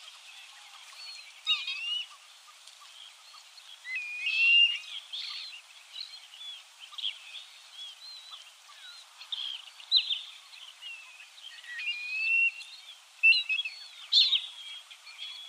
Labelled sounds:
Grey Plover (Pluvialis squatarola)